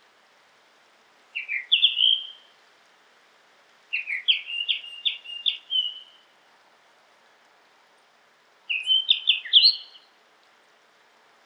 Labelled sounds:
Tropical Mockingbird (Mimus gilvus)
- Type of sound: song